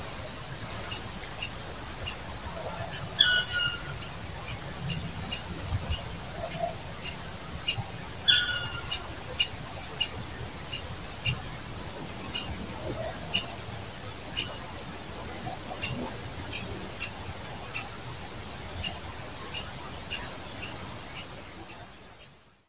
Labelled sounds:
Black Woodpecker (Dryocopus martius)